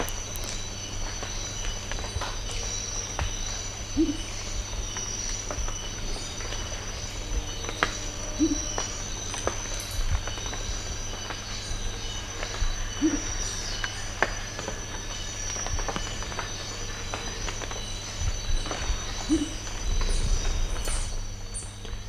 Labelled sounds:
Rufous Motmot (Baryphthengus martii)
- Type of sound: call
- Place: Bilsa Research Station, Ecuador
- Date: 2001-09-08 07:15
- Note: Certainty: 90%. series of four calls. Habitat: Evergreen foothill forest. Ref: ECU04B483